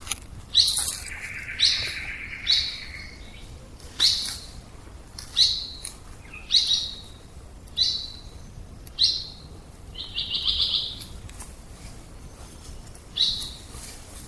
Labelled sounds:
Australian Logrunner (Orthonyx temminckii)
- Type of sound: alarm call
- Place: Tamborine NP, Australia
- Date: 2009-03-01